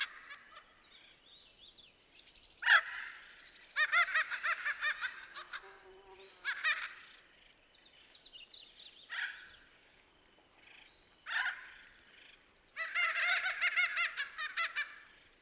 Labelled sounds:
Maroon-fronted Parrot (Rhynchopsitta terrisi)
- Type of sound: call
- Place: El Hondable nesting cliffs, Nuevo León, Mexico
- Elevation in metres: 2400
- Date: 2016-06-08 11:00
- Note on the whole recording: Calls from a pair of birds flying overhead near the nesting cliffs, and then perching high in a tall pine tree